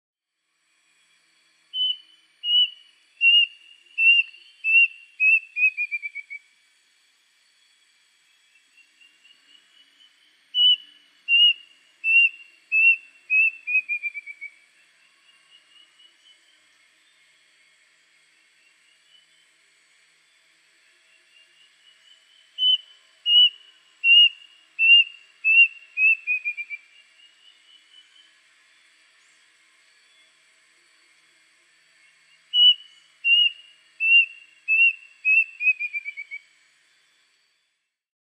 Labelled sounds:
Plaintive Cuckoo (Cacomantis merulinus)
- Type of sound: song
- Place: River trail. Taman Negara, Pahang, Malaysia
- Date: 2014-05-31 17:00